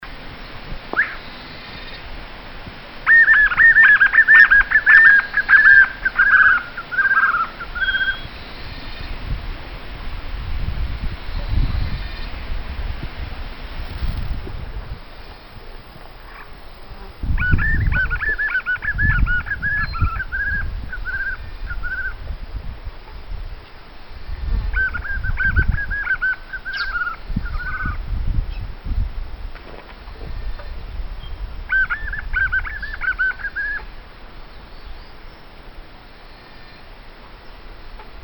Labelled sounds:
White-eared Puffbird (Nystalus chacuru)
- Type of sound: call, song
- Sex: female, male
- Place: Sao Jose dos Campos, state of Sao Paulo, Brazil
- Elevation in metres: 700
- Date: 2013-02-17 11:00